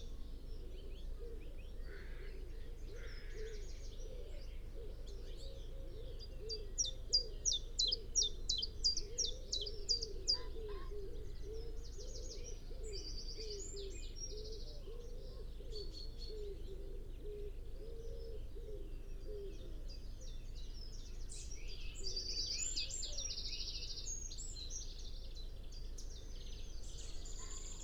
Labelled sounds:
Common Chiffchaff (Phylloscopus collybita)
- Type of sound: song